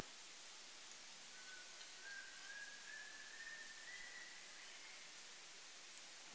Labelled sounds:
Eurasian Pygmy Owl (Glaucidium passerinum)
- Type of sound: call
- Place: Stolowe Mts. NP, Kudowa-Zdrój, kłodzki, Województwo dolnośląskie, Poland
- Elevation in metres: 750
- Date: 2022-06-23 03:25